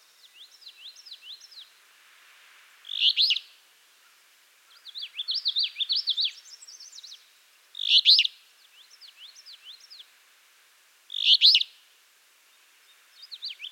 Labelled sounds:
Alder Flycatcher (Empidonax alnorum)
- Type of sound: song